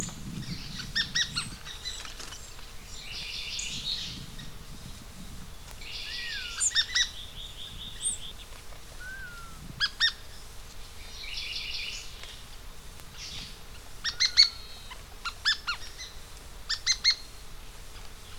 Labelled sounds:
White-whiskered Spinetail (Synallaxis candei)
- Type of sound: song
- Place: Quibor - Sanare road, Lara, Venezuela
- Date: 2000-08-06 08:00
- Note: ID certainty 100%. (Archiv. tape 115 side B track 28 seq. A)